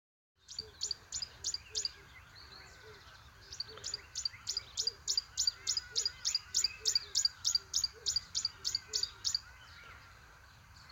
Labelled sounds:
Tawny-flanked Prinia (Prinia subflava)
- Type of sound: call
- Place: Walter Sisulu Botanical Garden, Roodepoort, City of Johannesburg Metropolitan Municipality, Gauteng, South Africa
- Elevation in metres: 1500
- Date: 2019-09-20 09:00